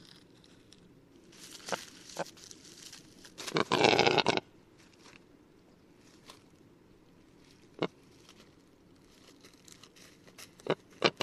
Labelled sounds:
Western Capercaillie (Tetrao urogallus)
- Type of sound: Display
- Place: Halleberg, Västergötland, Sweden
- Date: 2008-11-30
- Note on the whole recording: Rackelhane. Display mad. Hybrid Black Grouse/Capercaillie Same as XC29636